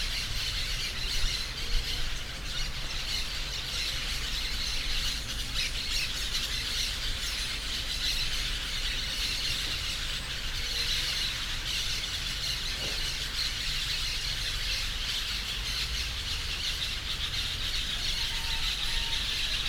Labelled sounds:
Orange-chinned Parakeet (Brotogeris jugularis)
- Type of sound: song